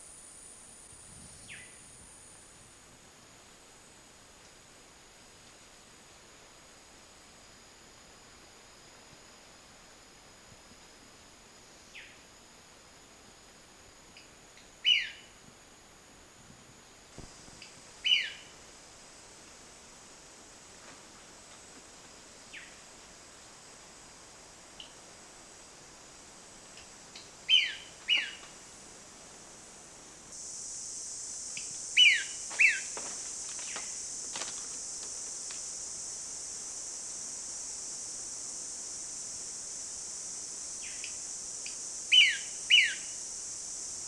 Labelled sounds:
Brownish Twistwing (Cnipodectes subbrunneus)